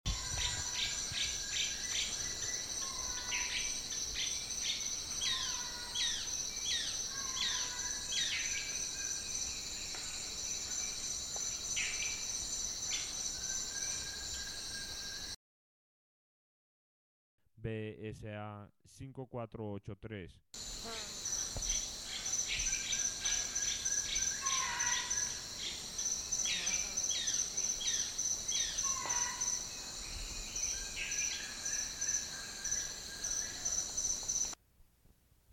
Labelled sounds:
Ochre-bellied Flycatcher (Mionectes oleagineus)
- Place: PNN Chiribiquete, cunaré- Amú, Colombia
- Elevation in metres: 350
- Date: 2001-01-02